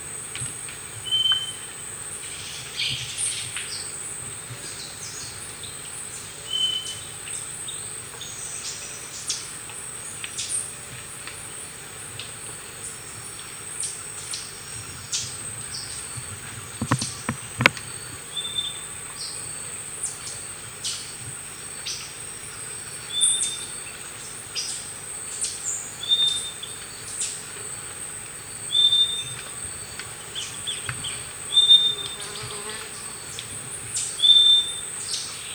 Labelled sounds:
Stripe-throated Wren (Cantorchilus leucopogon)
- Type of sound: call